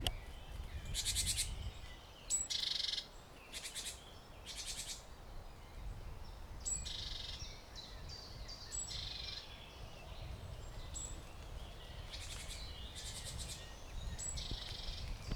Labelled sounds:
Great Tit (Parus major)
- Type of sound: alarm call
- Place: Agneaux, Manche, Normandie, France
- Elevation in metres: 30
- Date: 2020-04-28 09:00